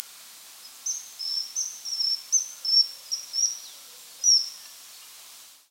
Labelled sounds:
Common Kingfisher (Alcedo atthis)
- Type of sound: call
- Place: Fußgängerbrücke am alten Hafen (near Eggenstein-Leopoldshafen), Karlsruhe, Baden-Württemberg, Germany
- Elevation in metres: 100
- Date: 2018-10-03 18:00